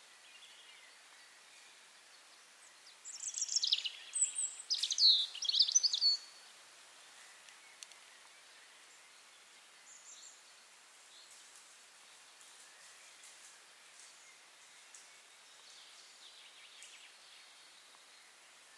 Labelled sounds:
European Robin (Erithacus rubecula)
- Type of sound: song